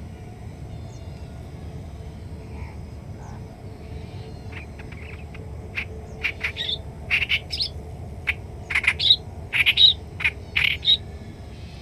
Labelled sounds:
Clamorous Reed Warbler (Acrocephalus stentoreus)
- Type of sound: call